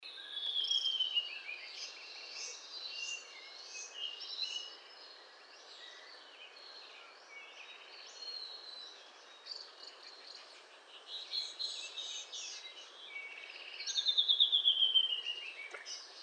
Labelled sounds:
Canyon Wren (Catherpes mexicanus)
- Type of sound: call, song
- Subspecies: meliphonus
- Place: Arroyo Mentidero y Rio Cuchujaqui, Sonora, Mexico
- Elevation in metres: 200
- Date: 2018-07-24 08:35